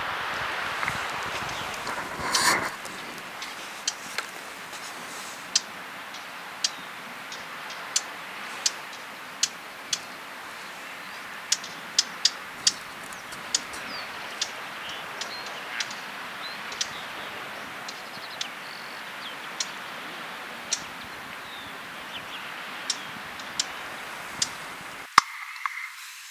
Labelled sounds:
Lesser Whitethroat (Curruca curruca)
- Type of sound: call